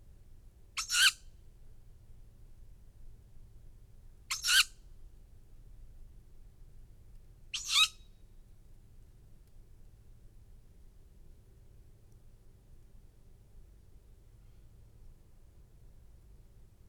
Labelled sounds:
Tawny Owl (Strix aluco)
- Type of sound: call